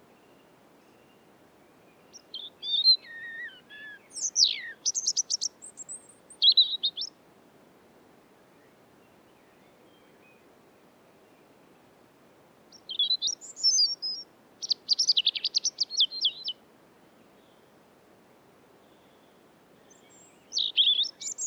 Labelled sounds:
European Robin (Erithacus rubecula)
- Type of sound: song